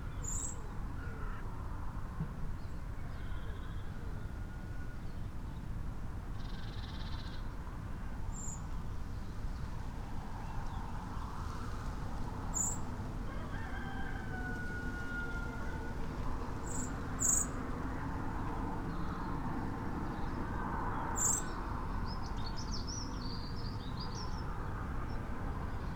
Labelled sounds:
Common Blackbird (Turdus merula)
- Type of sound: call